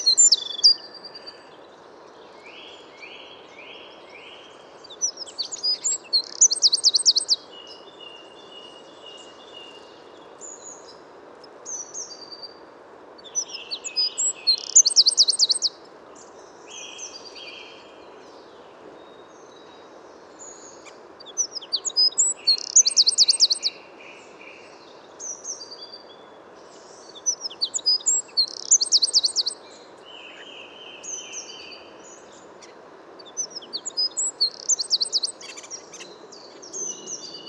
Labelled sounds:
Eurasian Wren (Troglodytes troglodytes)
- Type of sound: song